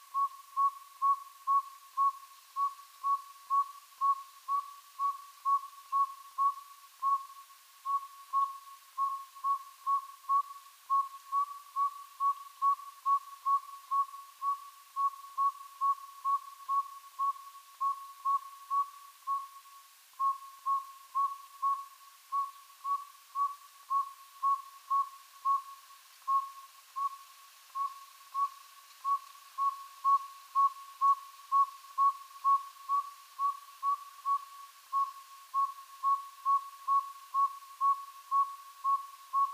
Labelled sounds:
Northern Saw-whet Owl (Aegolius acadicus)